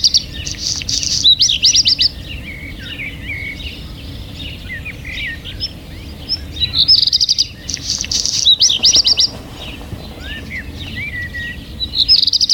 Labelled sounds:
Common Redstart (Phoenicurus phoenicurus)